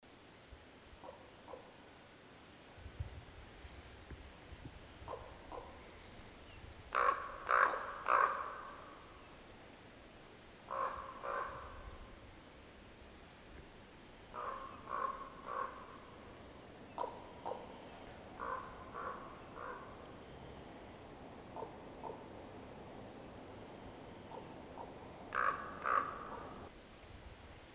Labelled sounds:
Northern Raven (Corvus corax)
- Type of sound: call, flight call
- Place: Furnes, Hosbjor, county of Hedmark, Norway
- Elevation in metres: 470
- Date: 2012-09-21